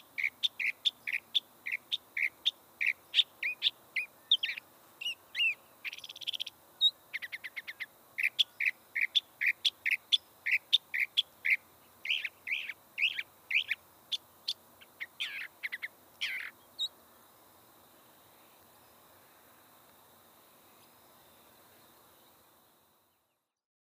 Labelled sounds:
California Thrasher (Toxostoma redivivum)
- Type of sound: song